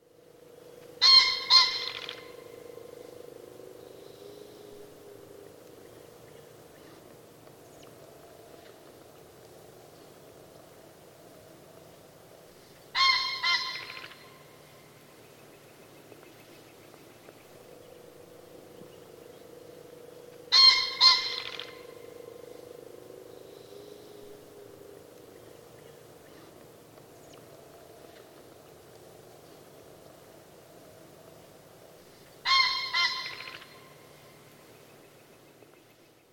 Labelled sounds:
Common Pheasant (Phasianus colchicus)
- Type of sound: call
- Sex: male
- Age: adult
- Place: Central Okanagan G (near Kelowna), Central Okanagan, British Columbia, Canada
- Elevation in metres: 500
- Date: 1990-04-20 10:30